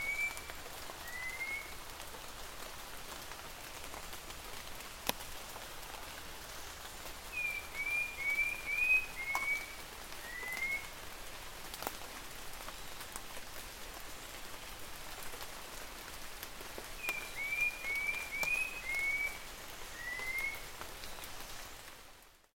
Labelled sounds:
Flutist Wren (Microcerculus ustulatus)
- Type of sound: song